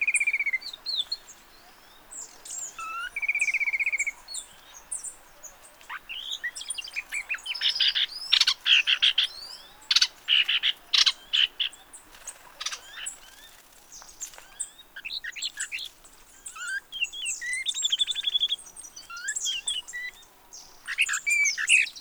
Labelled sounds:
Peruvian Wren (Cinnycerthia peruana)
- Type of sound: song